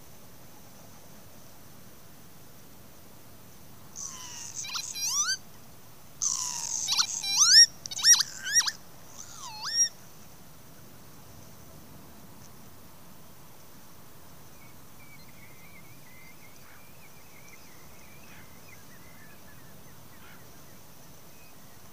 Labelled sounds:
Northern Lapwing (Vanellus vanellus)
- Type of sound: nocturnal flight call, song
- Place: Coddstown, Wexford, County Wexford, Ireland
- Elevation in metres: 0
- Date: 2022-04-16 03:30